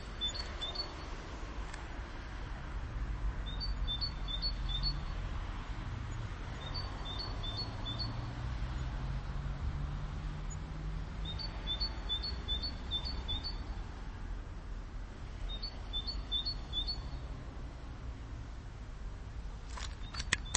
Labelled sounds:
Great Tit (Parus major)
- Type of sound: song
- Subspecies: major
- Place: Kowalski Leszek. Usługi transportowe (near Kęty), Powiat oświęcimski, Małopolskie, Poland
- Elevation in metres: 280
- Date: 2021-02-02 14:30